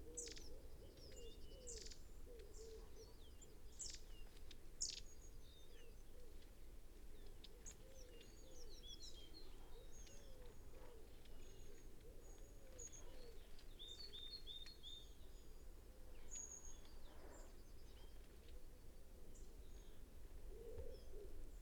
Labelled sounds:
Long-tailed Tit (Aegithalos caudatus)
- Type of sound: call